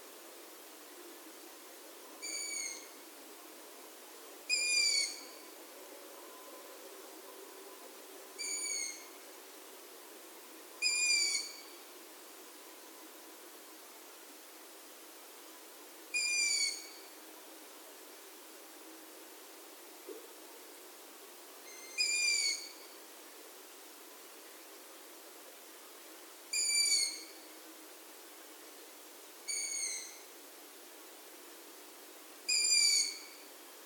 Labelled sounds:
Long-eared Owl (Asio otus)